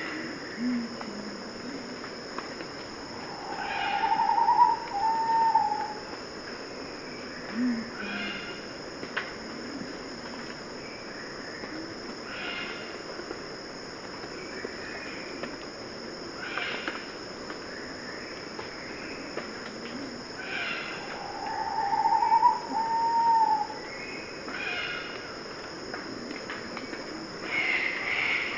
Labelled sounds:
Papuan Pitta (Erythropitta macklotii)
- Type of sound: Song